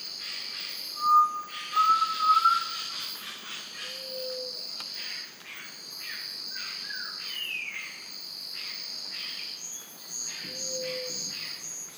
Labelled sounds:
Undulated Tinamou (Crypturellus undulatus)
- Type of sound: song